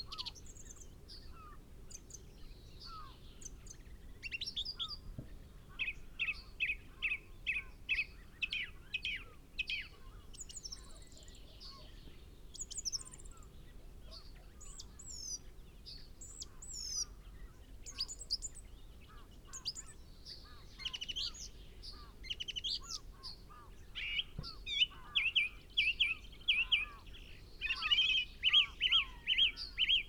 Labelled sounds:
Song Thrush (Turdus philomelos)
- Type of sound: song